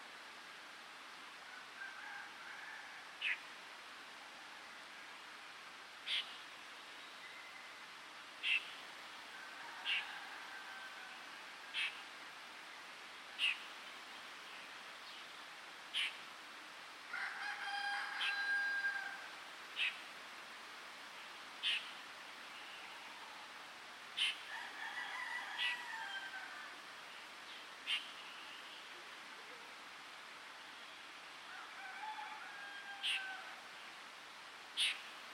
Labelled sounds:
Southern Marquesan Reed Warbler (Acrocephalus mendanae)